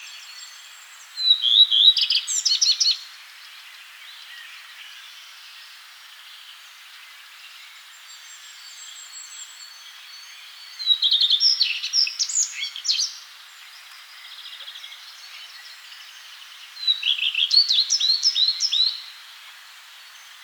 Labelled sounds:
Common Redstart (Phoenicurus phoenicurus)
- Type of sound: song
- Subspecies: phoenicurus
- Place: Frohnau, Berlin, north-eastern part, Germany
- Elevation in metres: 50
- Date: 2017-05-20 5:38